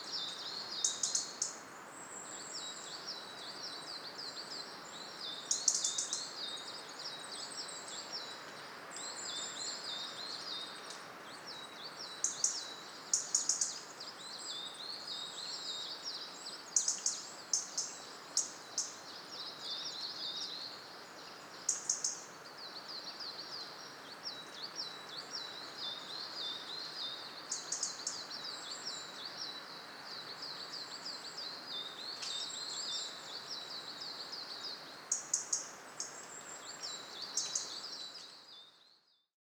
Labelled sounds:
European Robin (Erithacus rubecula)
- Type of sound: call